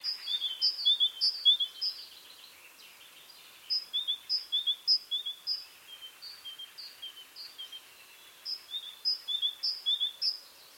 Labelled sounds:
Great Tit (Parus major)
- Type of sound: song
- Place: Tullins, France
- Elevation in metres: 180
- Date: 2006-03-05